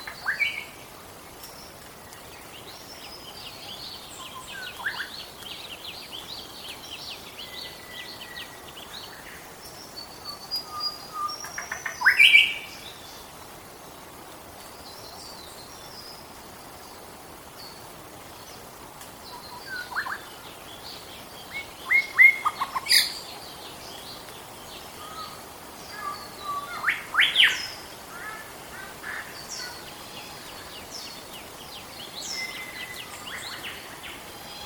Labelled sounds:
Rufous Shrikethrush (Colluricincla rufogaster)
- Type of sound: song